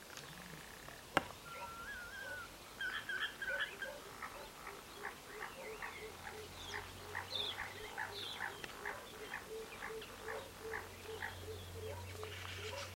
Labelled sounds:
African Green Pigeon (Treron calvus)
- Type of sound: song
- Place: Grahamstown (near Alicedale), Western District, Eastern Cape, South Africa
- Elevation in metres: 340
- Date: 2014-05-24 15:00
- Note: Bird calling from a large suburban tree